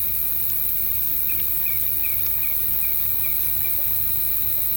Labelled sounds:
Eurasian Dotterel (Charadrius morinellus)
- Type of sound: nocturnal flight call
- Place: Sare, Pyrénées-Atlantiques, Nouvelle-Aquitaine, France
- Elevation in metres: 440
- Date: 2021-09-01 01:17